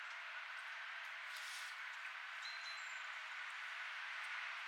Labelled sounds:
Great Tit (Parus major)
- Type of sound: song
- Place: Hamburg, Hamburg, Germany
- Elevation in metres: 20
- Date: 2016-09-19 07:45
- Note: Urban garden habitat at Planten un Blomen Park. Recording filtered for clarity